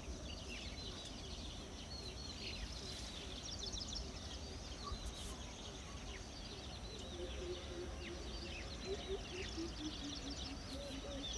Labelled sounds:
Pallas's Grasshopper Warbler (Helopsaltes certhiola)
- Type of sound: song